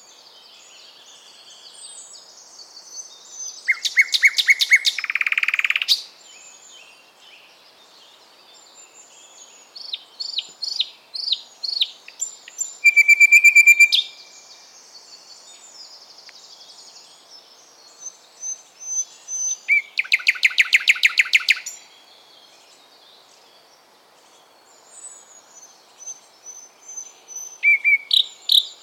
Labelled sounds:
Thrush Nightingale (Luscinia luscinia)
- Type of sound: song